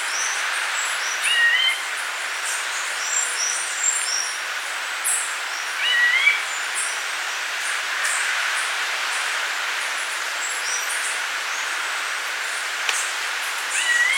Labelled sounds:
Spectacled Thrush (Turdus nudigenis)
- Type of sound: call